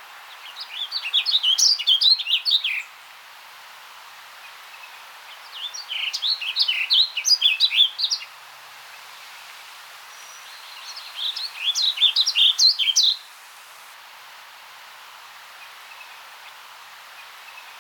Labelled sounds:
Warbling Vireo (Vireo gilvus)
- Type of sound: song